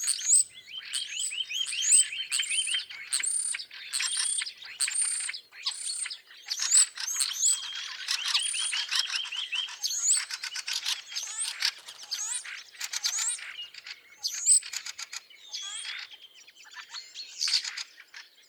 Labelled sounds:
Common Starling (Sturnus vulgaris)
- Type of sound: song